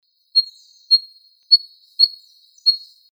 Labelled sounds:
Rufous-gorgeted Flycatcher (Ficedula strophiata)
- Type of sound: song
- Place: Wawushan, Meishan, Sichuan, China
- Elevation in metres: 1200
- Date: 2019-06-07 08:00